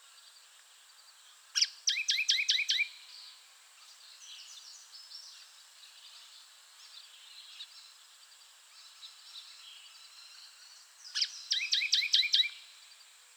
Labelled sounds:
Canyon Towhee (Melozone fusca)
- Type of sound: song